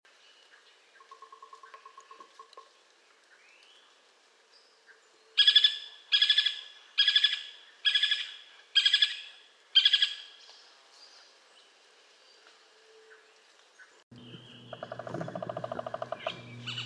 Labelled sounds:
Golden-cheeked Woodpecker (Melanerpes chrysogenys)
- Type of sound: call, drumming
- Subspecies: chrysogenys
- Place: Tecuitata (pueblo), Nayarit, Mexico
- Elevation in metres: 500
- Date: 2019-04-28 09:01
- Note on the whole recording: calling bird different from drumming bird; interval shortened at 0:14, then widely spaced drums and calls by more than one bird, mostly fairly distant, the loudest at 8:09; about 21 drums in total; calls at 0:04, 0:15, 3:07, 5:20; drum at 6:14 may be Colaptes canicularis